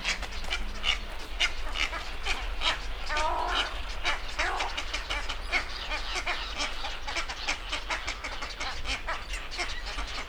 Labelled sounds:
Western Cattle Egret (Bubulcus ibis)